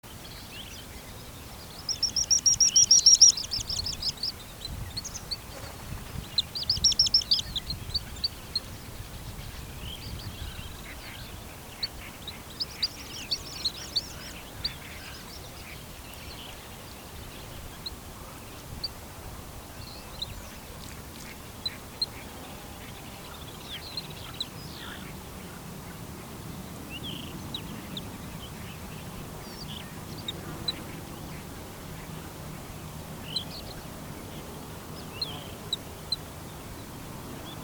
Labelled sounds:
Little Stint (Calidris minuta)
- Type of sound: call
- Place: Karaulbazar District, Bukhara Province, Uzbekistan
- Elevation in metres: 220
- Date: 2014-05-08 07:00